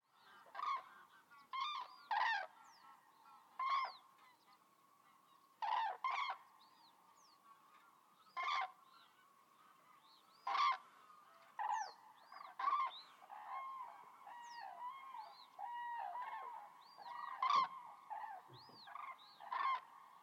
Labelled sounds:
Common Crane (Grus grus)
- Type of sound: flight call
- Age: adult, juvenile
- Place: Poleski NP, Gmina Urszulin, Włodawa County, Lublin Voivodeship, Poland
- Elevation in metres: 170
- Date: 2022-09-18 06:45
- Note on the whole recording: juv whistling